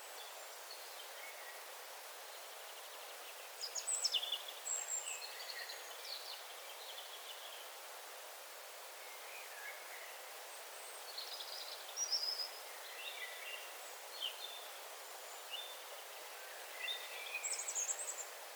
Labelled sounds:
European Robin (Erithacus rubecula)
- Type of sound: song